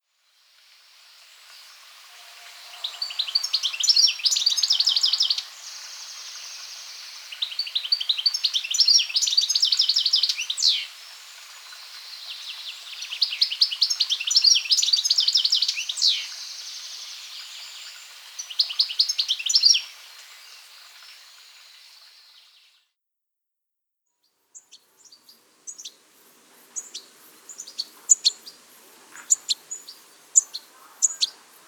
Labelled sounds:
European Goldfinch (Carduelis carduelis)
- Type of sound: song
- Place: Castelmezzano, Potenza, Basilicata, Italy
- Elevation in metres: 650
- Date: 2016-05-14 06:30